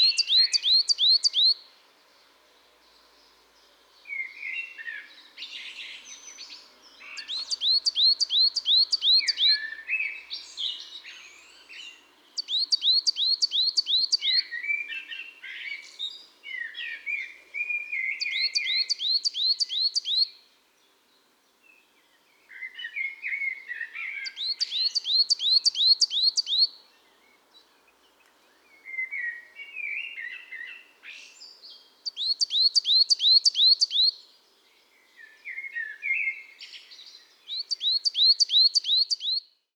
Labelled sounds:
Coal Tit (Periparus ater)
- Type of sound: song